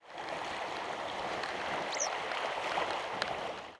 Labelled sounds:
Eastern Yellow Wagtail (Motacilla tschutschensis)
- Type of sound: call
- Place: Össby, Mörbylånga Municipality, Kalmar län, Sweden
- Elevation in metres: 10
- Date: 2023-11-08 12:00
- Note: Identification still pending and hopefully DNA analysis will confirm it as one of the eastern taxa